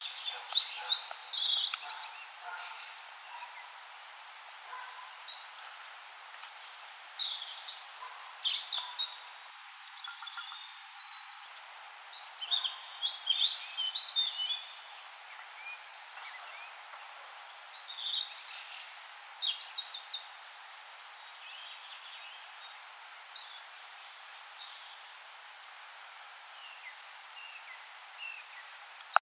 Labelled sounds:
European Robin (Erithacus rubecula)
- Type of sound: song
- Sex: male
- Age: adult
- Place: Muzey-zapovednik "Schyolokovskiy khutor" (near Nizhnij Novgorod), Nizhny Novgorod Urban Okrug, Nizhegorodskaya oblast', Russian Federation
- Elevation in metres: 140
- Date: 2020-05-02 10:12